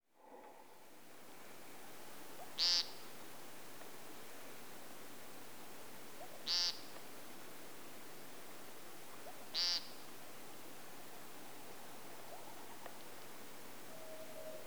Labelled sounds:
American Woodcock (Scolopax minor)
- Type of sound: call
- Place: Gay Road, North, Saint Peters Bay, Prince Edward Island, Canada
- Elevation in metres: 20
- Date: 2023-05-07 03:36